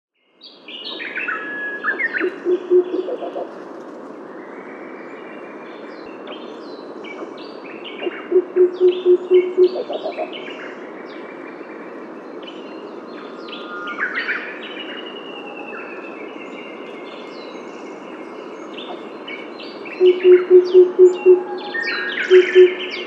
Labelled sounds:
Oriental Cuckoo (Cuculus optatus)
- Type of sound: song
- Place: Oketo Lake forest, Hokkaido, Japan
- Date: 2015-06-02 5:00